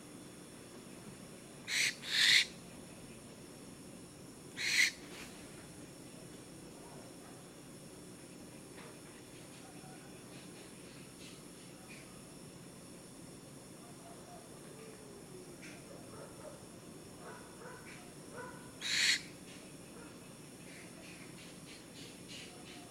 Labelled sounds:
American Barn Owl (Tyto furcata)